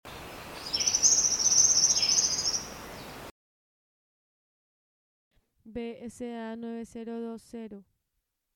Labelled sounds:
Tropical Kingbird (Tyrannus melancholicus)